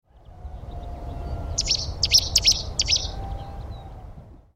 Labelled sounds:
Cetti's Warbler (Cettia cetti)
- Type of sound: song, subsong
- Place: Lagoa de Traba, Laxe, Galicia, Spain
- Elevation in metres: 10
- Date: 2023-02-03 14:00